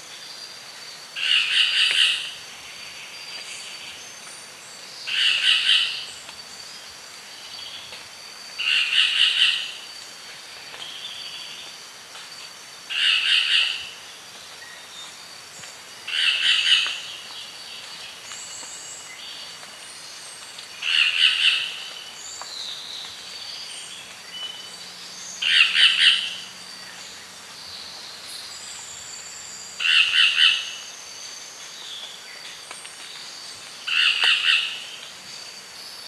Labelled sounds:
Pernambuco Foliage-gleaner (Automolus lammi)
- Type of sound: song